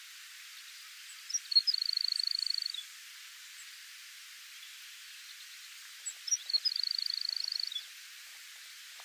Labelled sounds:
Baird's Sparrow (Centronyx bairdii)
- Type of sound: song
- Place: Foam Lake No. 276 (near Margo), Division No. 10, Saskatchewan, Canada
- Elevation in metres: 550
- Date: 2015-06-14 05:50